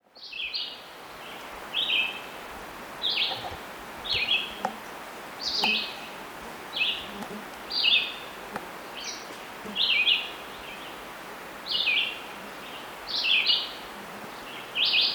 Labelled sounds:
Red-eyed Vireo (Vireo olivaceus)
- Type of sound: song
- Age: adult
- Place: Gilead, Oxford County, Maine, United States
- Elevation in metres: 240
- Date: 2017-06-10 12:07
- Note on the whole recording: ID 75% comments welcome